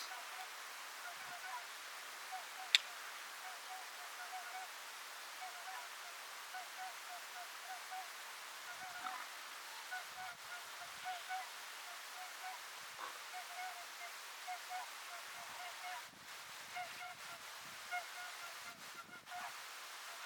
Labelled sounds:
Whooper Swan (Cygnus cygnus)
- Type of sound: flight call
- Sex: female, male
- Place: Lysuholl, Iceland
- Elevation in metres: 30
- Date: 2016-09-12 07:55